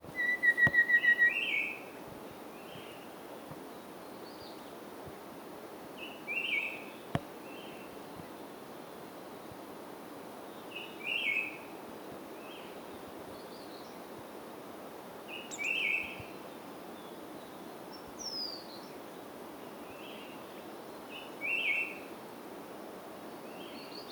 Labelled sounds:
Rufous-capped Babbler (Cyanoderma ruficeps)
- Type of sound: song
- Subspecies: praecognitum
- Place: Alishan Township, Chiayi County, Taiwan
- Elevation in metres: 2800
- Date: 2022-06-14 06:26